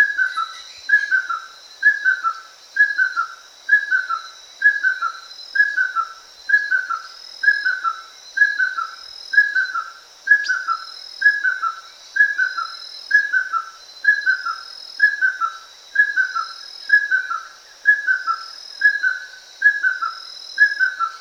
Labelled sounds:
Chestnut-headed Crake (Rufirallus castaneiceps)
- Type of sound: duet